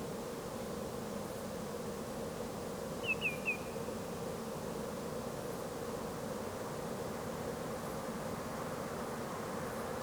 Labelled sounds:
Common Greenshank (Tringa nebularia)
- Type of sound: nocturnal flight call
- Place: Rochefort, Namur, Wallonie, Belgium
- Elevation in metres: 240
- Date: 2023-08-29 03:50